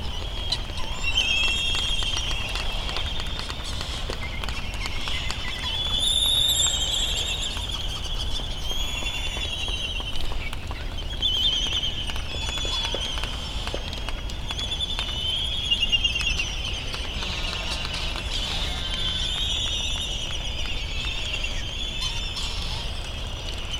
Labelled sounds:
Laysan Albatross (Phoebastria immutabilis)